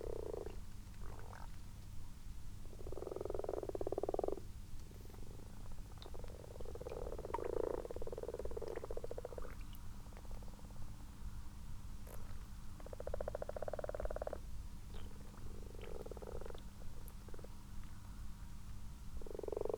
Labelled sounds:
Common Frog (Rana temporaria)
- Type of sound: advertisement call